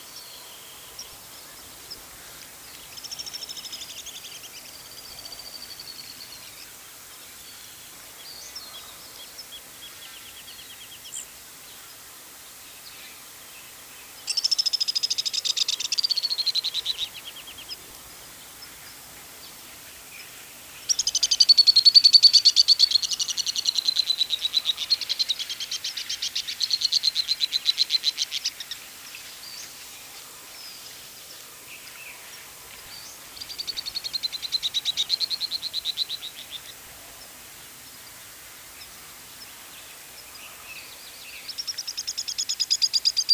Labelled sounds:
White-throated Swift (Aeronautes saxatalis)
- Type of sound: flight call